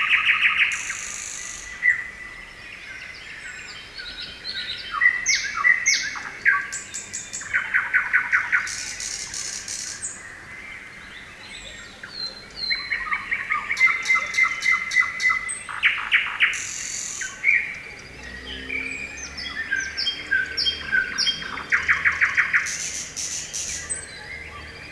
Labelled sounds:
Thrush Nightingale (Luscinia luscinia)
- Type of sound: song